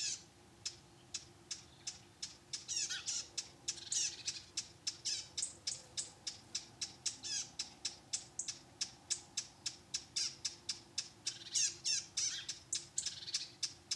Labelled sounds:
Eurasian Blackcap (Sylvia atricapilla)
- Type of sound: alarm call